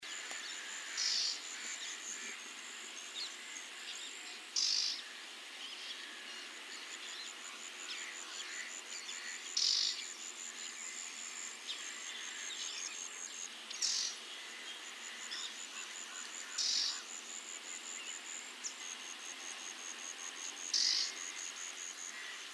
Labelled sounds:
Blyth's Reed Warbler (Acrocephalus dumetorum)
- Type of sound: alarm call
- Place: Tiswadi (near Santa Cruz), North Goa, Goa, India
- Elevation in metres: 0
- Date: 2017-01-05 09:50